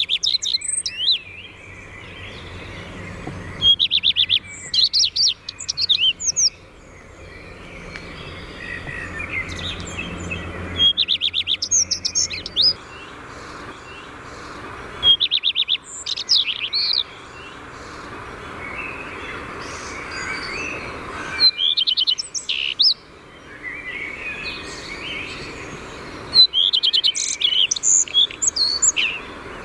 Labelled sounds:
Common Redstart (Phoenicurus phoenicurus)
- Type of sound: song